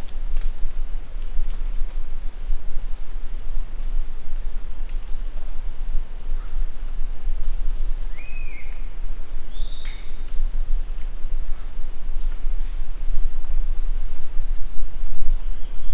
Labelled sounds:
Black Hawk-Eagle (Spizaetus tyrannus)
- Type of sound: song